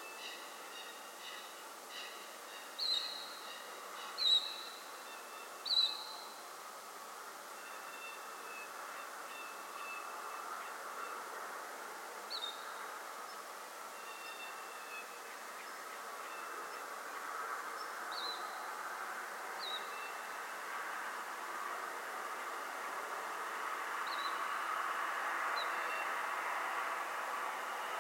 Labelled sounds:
Eurasian Coot (Fulica atra)
- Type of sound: song